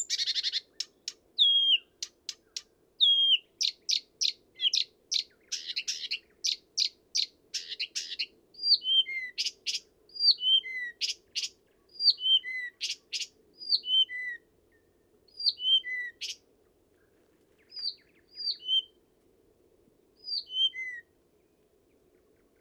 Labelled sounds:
Blyth's Reed Warbler (Acrocephalus dumetorum)
- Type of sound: song